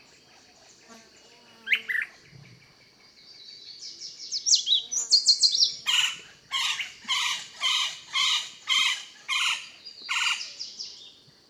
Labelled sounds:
Gila Woodpecker (Melanerpes uropygialis)